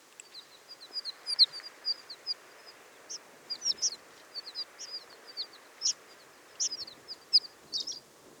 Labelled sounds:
Horned Lark (Eremophila alpestris)
- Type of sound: call
- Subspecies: brandti
- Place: Chandmani, Khovd, Mongolia
- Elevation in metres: 3400
- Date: 2022-08-28 10:00